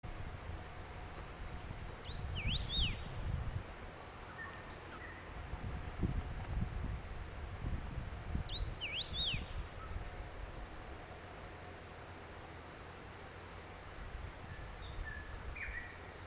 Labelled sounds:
Common Rosefinch (Carpodacus erythrinus)
- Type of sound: song
- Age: adult
- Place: Vodoleyevo, Mariinsko-Posadsky District, Chuvashia, Russian Federation
- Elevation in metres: 80
- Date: 2020-06-13 08:00